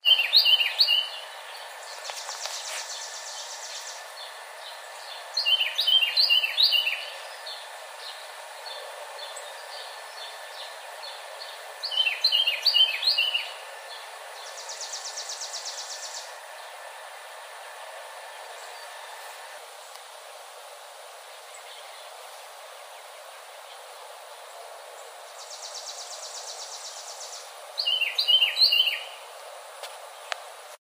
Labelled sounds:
Carolina Wren (Thryothorus ludovicianus)
- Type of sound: song
- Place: Dover, Kent County, Delaware, United States
- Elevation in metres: 10
- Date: 2016-07-05 10:30